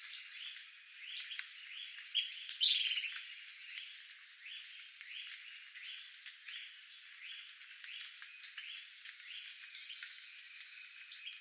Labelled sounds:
Slaty-capped Flycatcher (Leptopogon superciliaris)
- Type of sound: call